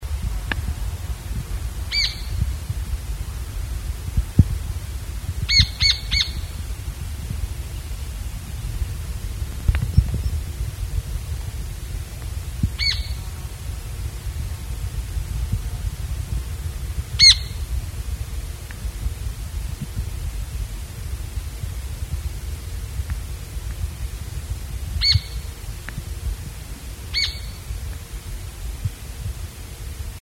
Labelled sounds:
Rufous Hornero (Furnarius rufus)
- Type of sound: call
- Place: Tucumán: Quilmes road, Argentina
- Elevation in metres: 1770
- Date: 2007-04-25 11:00
- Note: Not seen. Tape ref. B 333-334, 339-342